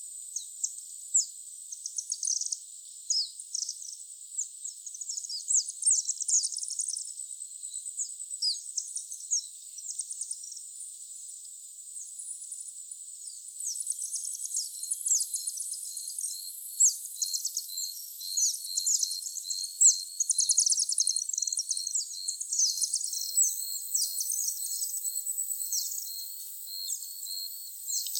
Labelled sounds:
Band-rumped Swift (Chaetura spinicaudus)
- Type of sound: flight call
- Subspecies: aetherodroma
- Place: Luis Vargas Torres (Cab. en Playa de Oro) (near Playa de Oro), Eloy Alfaro, Esmeraldas, Ecuador
- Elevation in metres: 90
- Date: 2019-11-07 16:00